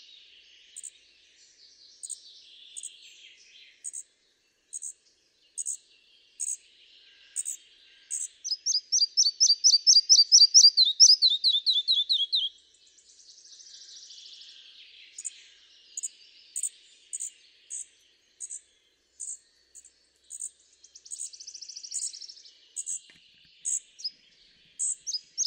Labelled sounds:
Red-breasted Flycatcher (Ficedula parva)
- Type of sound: song